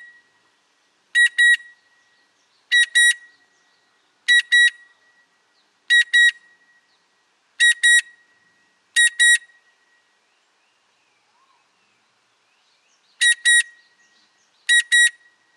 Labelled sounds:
Chestnut-winged Cuckoo (Clamator coromandus)